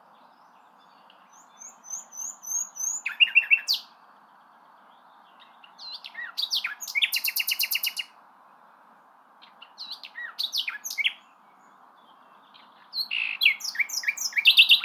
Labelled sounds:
Common Nightingale (Luscinia megarhynchos)